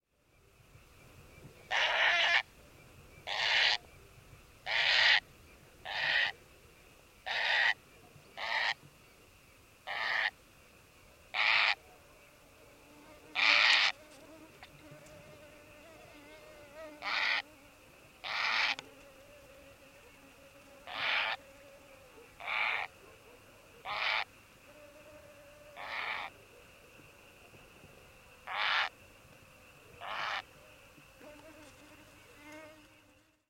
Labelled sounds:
Grey Heron (Ardea cinerea)
- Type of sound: flight call
- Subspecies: jouyi
- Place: Muraviovka Park, Russian Federation
- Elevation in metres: 120
- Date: 2016-06-17 23:35